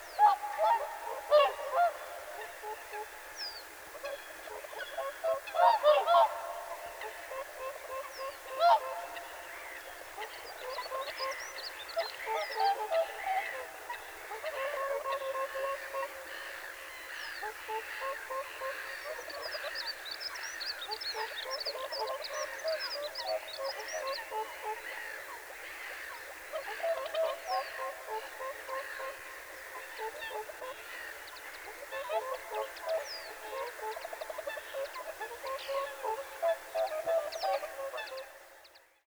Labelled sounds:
Whooper Swan (Cygnus cygnus)
- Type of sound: song